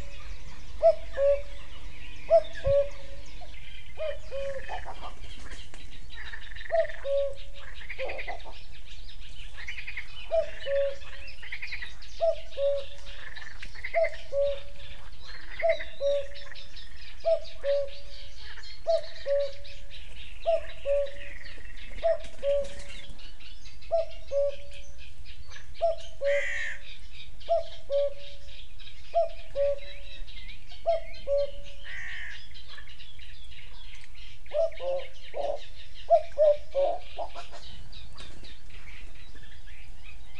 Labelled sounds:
Common Cuckoo (Cuculus canorus)
- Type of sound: song